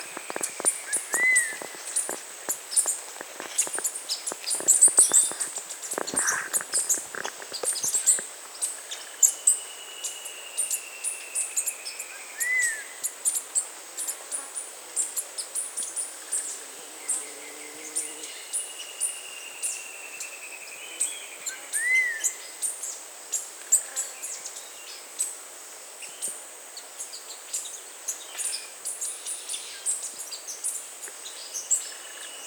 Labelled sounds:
Opal-crowned Tanager (Tangara callophrys)
- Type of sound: call
- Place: Pico da Caboclo, Brazil
- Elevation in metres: 80
- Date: 2020-09-24 10:00
- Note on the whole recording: A group of about 5 inds